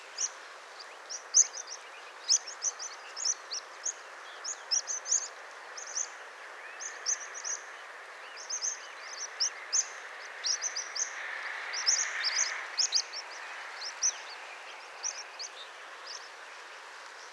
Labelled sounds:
Water Pipit (Anthus spinoletta)
- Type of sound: flight call
- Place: Gif-sur-Yvette, Essonne, Île-de-France, France
- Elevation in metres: 70
- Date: 2019-12-30 08:30